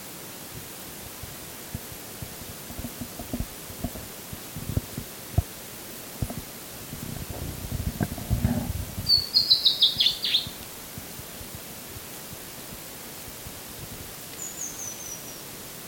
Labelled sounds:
Bertoni's Antbird (Drymophila rubricollis)
- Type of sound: song